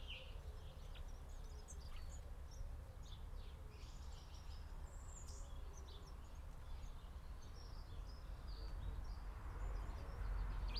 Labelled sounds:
Dunnock (Prunella modularis)
- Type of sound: song